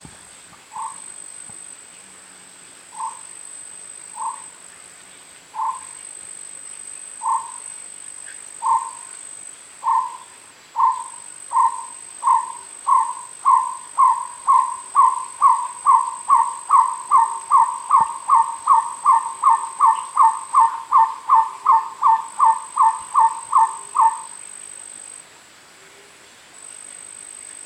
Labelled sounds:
Javan Owlet (Glaucidium castanopterum)
- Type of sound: song
- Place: Carita, West Java, Indonesia
- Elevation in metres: 150
- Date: 2009-08-24
- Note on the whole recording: singing during the day!